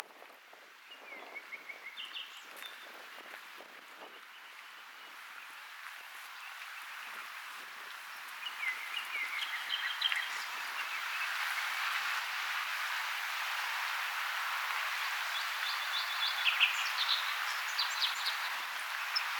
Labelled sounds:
Common Nightingale (Luscinia megarhynchos)
- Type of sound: song
- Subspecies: golzii
- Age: adult
- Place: Aktogay, Raiymbek District, Almaty Province, Kazakhstan
- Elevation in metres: 1400
- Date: 2023-05-19 14:00
- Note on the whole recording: Vocalizations from single individual perched in tree near small stream